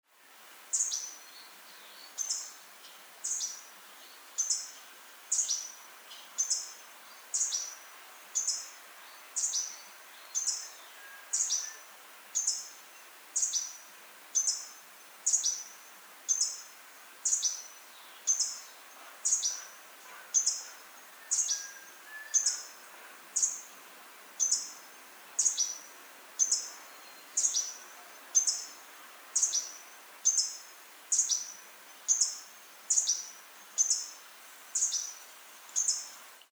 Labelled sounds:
Lesser Violetear (Colibri cyanotus)
- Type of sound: song
- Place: Reserva Rio Blanco, Aguas de Manizales, Manizales, Colombia
- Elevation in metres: 2200
- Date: 2017-02-01 16:05